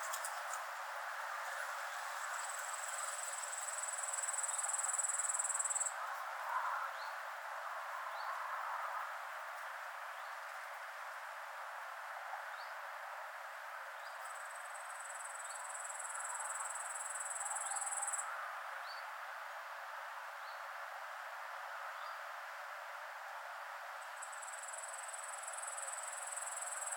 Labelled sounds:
Common Chiffchaff (Phylloscopus collybita)
- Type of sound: call